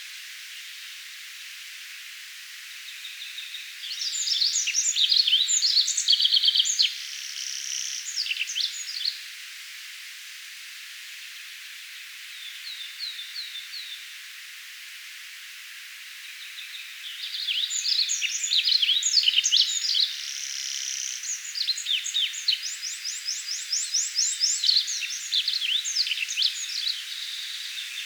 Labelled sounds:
Olive-backed Pipit (Anthus hodgsoni)
- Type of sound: song